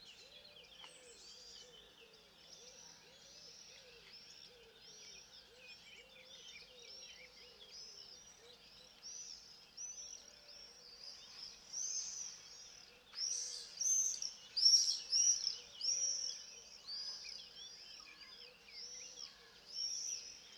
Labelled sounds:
Common Swift (Apus apus)
- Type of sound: flight call